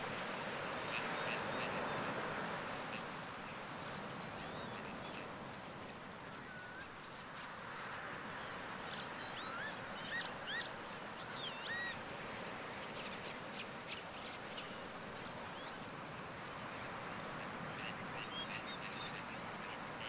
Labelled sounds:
Northern Lapwing (Vanellus vanellus)
- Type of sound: nocturnal flight call